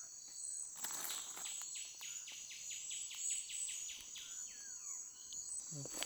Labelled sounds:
Chestnut-rumped Woodcreeper (Xiphorhynchus pardalotus)
- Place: Presidente Figueiredo, Amazonas, Brazil
- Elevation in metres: 130
- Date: 2020-12-24 08:30